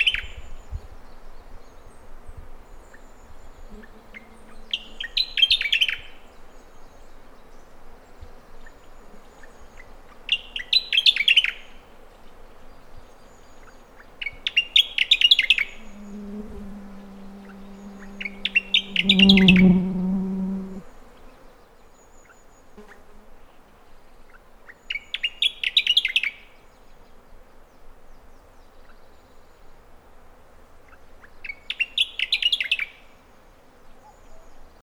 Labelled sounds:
Gray's Grasshopper Warbler (Helopsaltes fasciolatus)
- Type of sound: song